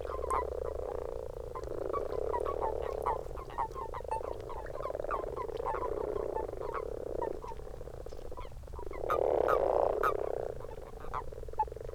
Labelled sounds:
Common Frog (Rana temporaria)
- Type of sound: advertisement call